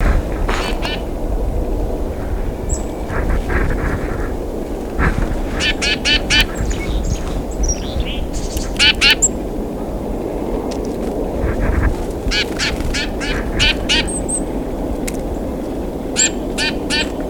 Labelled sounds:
Tufted Titmouse (Baeolophus bicolor)
- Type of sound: call
- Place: United States Michigan, Kensington Metropark, United States
- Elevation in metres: 300
- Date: 2007-02-07